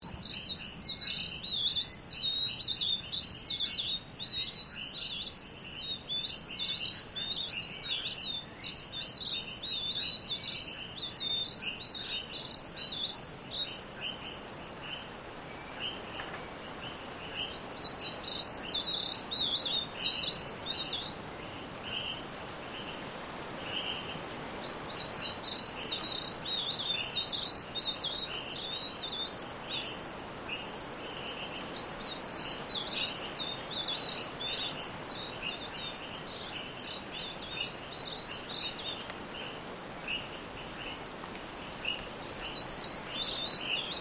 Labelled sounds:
Turquoise Flycatcher (Eumyias panayensis)
- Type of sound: song
- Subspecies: panayensis
- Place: Negros; Mt. Talinas area, near Valencia, Philippines
- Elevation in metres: 1100
- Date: 2010-05-09
- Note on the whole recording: Previously published on AVoCet as AV10785. Certainty: 100%. ID determined by: not specifically indicated; recordist normally sees birds recorded and indicates if any question. GPS: recordist's estimate